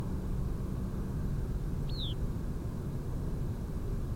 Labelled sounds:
Grey-cheeked Thrush (Catharus minimus)
- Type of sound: nocturnal flight call
- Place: Cavan-Monaghan (near Millbrook), Peterborough County, Ontario, Canada
- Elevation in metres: 240
- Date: 2021-09-28 06:00
- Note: Millbrook Nocturnal Flight Call Station